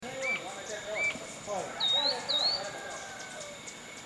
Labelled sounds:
Mishana Tyrannulet (Zimmerius villarejoi)
- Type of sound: call
- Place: Along hellish road between Bellavista and Plataforma, San Martin, Peru
- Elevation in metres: 900
- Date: 2013-09-20 12:27
- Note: Location not precise, along the (hellish!) road roughly here. Love Zimmerius: also Red-billed and "Golden-faced" around! Should be the Mayo taxon? Habitat reminded me of that of the Tarapoto Tunnel. Bird was perched about 10m above ground. High-pass filtered under 200 Hz, volume increased